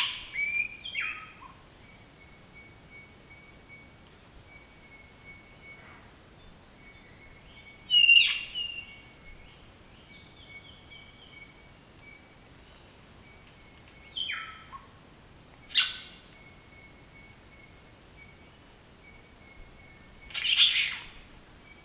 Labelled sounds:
Tooth-billed Bowerbird (Scenopoeetes dentirostris)
- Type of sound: song